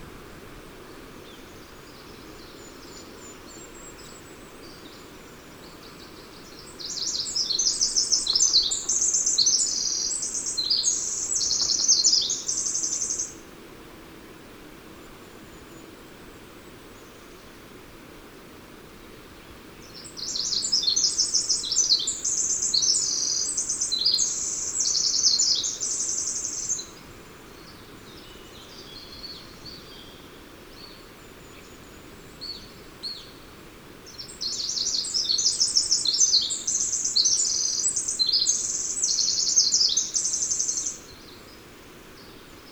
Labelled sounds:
Pacific Wren (Troglodytes pacificus)
- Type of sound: song